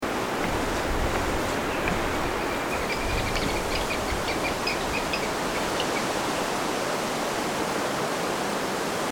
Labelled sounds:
Juan Fernandez Tit-Tyrant (Anairetes fernandezianus)
- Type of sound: call
- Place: Juan Fernández, Valparaiso, Región de Valparaíso, Chile
- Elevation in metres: 460
- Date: 2016-11-21 10:30